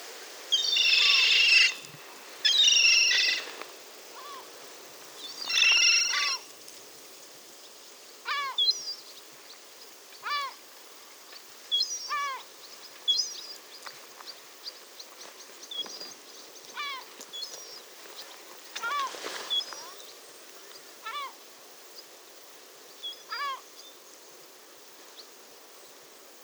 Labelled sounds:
European Herring Gull (Larus argentatus)
- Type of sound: call, flight call
- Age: adult, juvenile
- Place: Ouessant, Finistère, Bretagne, France
- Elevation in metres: 20
- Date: 2020-08-16 09:00